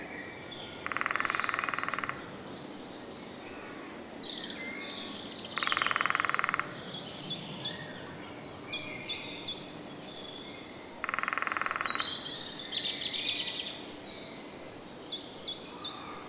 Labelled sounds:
Lesser Spotted Woodpecker (Dryobates minor)
- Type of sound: drumming
- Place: De Zoom - Kalmthoutse Heide (near Essen), Antwerpen, Vlaanderen, Belgium
- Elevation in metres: 20
- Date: 2020-03-15 00:00